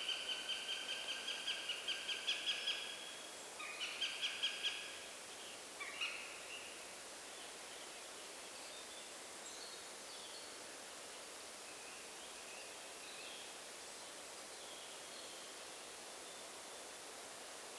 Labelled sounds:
Northern Goshawk (Accipiter gentilis)
- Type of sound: song